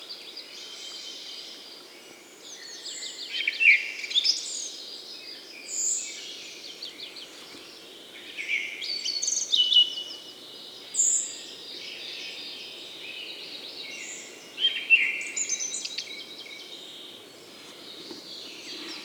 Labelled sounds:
Eyebrowed Thrush (Turdus obscurus)
- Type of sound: flight call
- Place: Road to Teplie Ozera, Irkutsk Oblast, Russian Federation
- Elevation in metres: 480
- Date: 2019-06-20 05:00